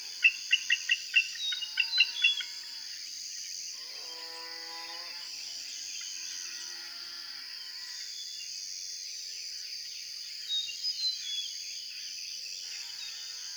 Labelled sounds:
Bald Eagle (Haliaeetus leucocephalus)
- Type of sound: call